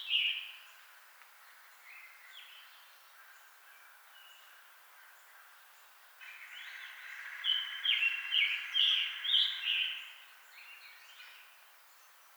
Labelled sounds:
Scarlet Tanager (Piranga olivacea)
- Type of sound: song